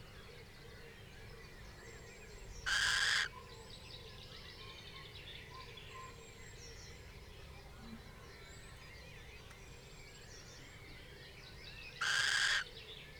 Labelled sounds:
Little Owl (Athene noctua)
- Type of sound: call